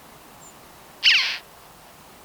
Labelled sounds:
Red-billed Chough (Pyrrhocorax pyrrhocorax)
- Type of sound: flight call
- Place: Armorique Natural Regional Park (near Ouessant), Finistère, Bretagne, France
- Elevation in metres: 30
- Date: 2021-11-11 08:00